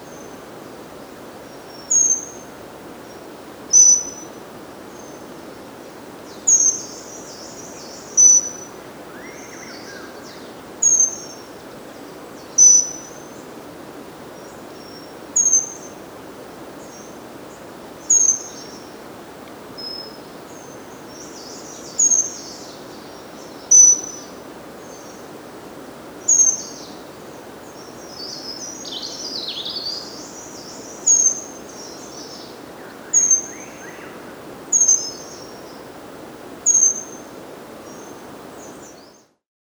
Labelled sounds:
Pygmy Cupwing (Pnoepyga pusilla)
- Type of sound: song